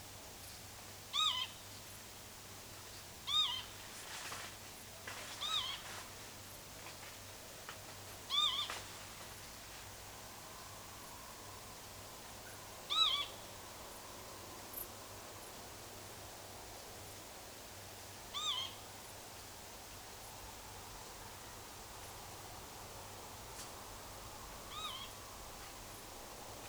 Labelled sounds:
Northern Lapwing (Vanellus vanellus)
- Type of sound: nocturnal flight call
- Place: Guerfand, Saône-et-Loire, Bourgogne-Franche-Comté, France
- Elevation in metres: 200
- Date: 2020-08-15 05:00